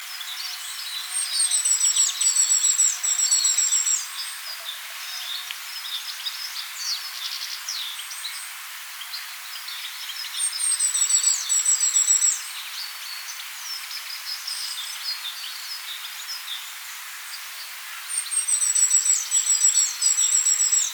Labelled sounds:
Great Tit (Parus major)
- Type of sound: song
- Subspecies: major
- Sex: male
- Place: Karower Teiche, Berlin, Germany
- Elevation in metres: 50
- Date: 2017-03-12 9:30
- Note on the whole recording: subsong of a male, very high pitched with main frequency at 8 KHz, the same male singing normal strophe types afterwards